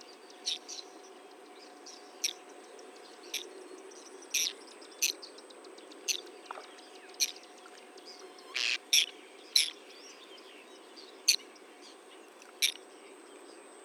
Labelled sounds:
Whiskered Tern (Chlidonias hybrida)
- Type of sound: flight call